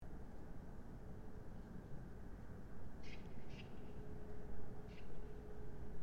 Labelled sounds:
Common Snipe (Gallinago gallinago)
- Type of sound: nocturnal flight call
- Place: Herford, Mozartstraße (near Herford), Detmold, Nordrhein-Westfalen, Germany
- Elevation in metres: 100
- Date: 2023-08-21 03:00